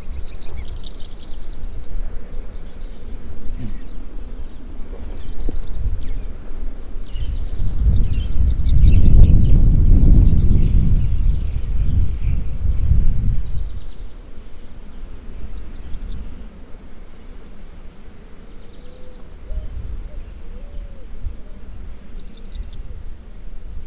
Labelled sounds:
Greater Yellow Finch (Sicalis auriventris)
- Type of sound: song